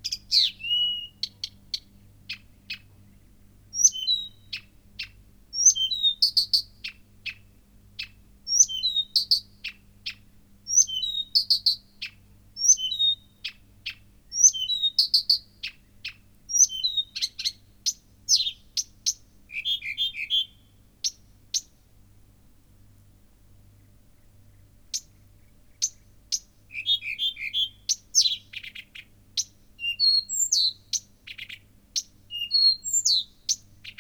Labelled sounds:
Blyth's Reed Warbler (Acrocephalus dumetorum)